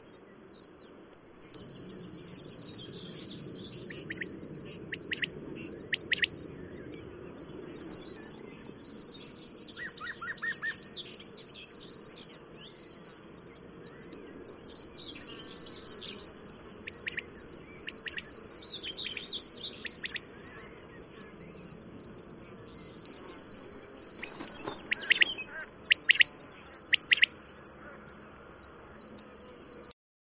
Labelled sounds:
Common Quail (Coturnix coturnix)
- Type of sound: song